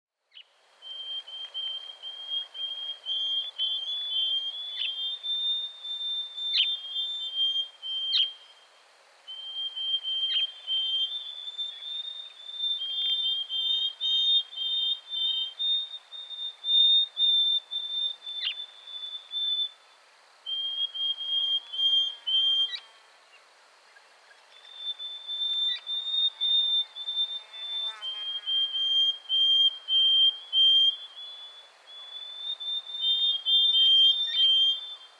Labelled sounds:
Pied Honeyeater (Certhionyx variegatus)
- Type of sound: song
- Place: Mount Wood Homestead area, Sturt NP, New South Wales, Australia
- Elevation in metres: 130
- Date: 2020-08-28 17:00